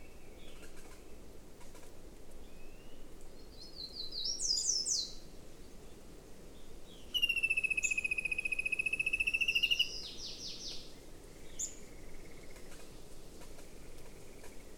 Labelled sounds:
Rufous-capped Antthrush (Formicarius colma)
- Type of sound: song